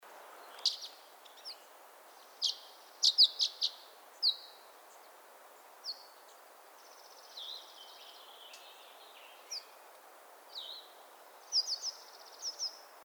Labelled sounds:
Violet-green Swallow (Tachycineta thalassina)
- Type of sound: flight call
- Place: Observatorio area, Sierra San Pedro Martir, Baja California, Mexico
- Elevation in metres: 2500
- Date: 2006-05-10